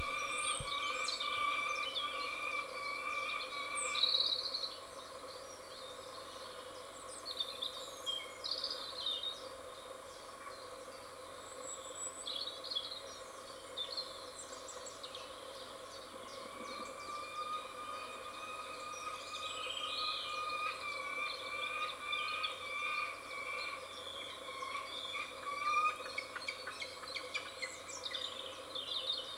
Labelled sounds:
Peregrine Falcon (Falco peregrinus)
- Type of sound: call, flight call
- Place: Troisgots, Manche, Normandie, France
- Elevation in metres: 100
- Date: 2016-03-25 15:30